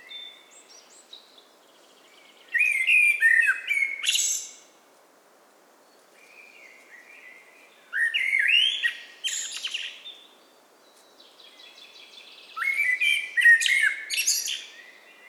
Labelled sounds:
Common Blackbird (Turdus merula)
- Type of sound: song